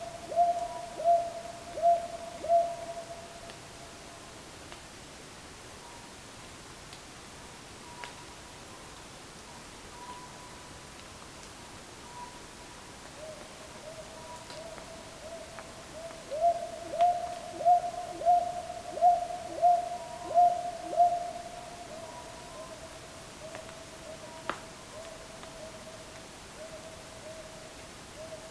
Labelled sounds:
Northern Boobook (Ninox japonica)
- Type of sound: song